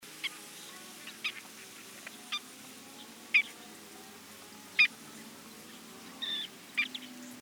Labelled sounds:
Ruff (Calidris pugnax)
- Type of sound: call
- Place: Fraga, Baix Cinca, Aragó, Spain
- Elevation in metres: 100
- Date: 2023-11-19 12:00
- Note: Dunlin call at 0:06